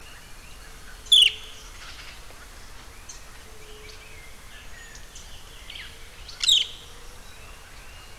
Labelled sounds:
Boat-billed Flycatcher (Megarynchus pitangua)
- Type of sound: call
- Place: Pluma Hidalgo, Oaxaca, Mexico
- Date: 2001-03-14 07:30
- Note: ID certainty 100%. (Archiv. tape 122 side A track 42 seq. A)